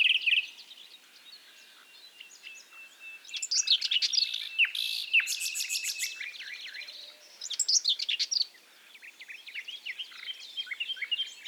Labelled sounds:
Common Nightingale (Luscinia megarhynchos)
- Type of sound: song